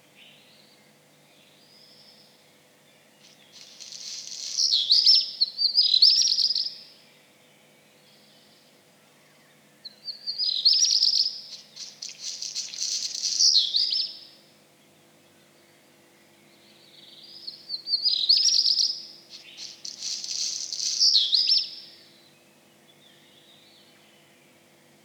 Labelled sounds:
Black Redstart (Phoenicurus ochruros)
- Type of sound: song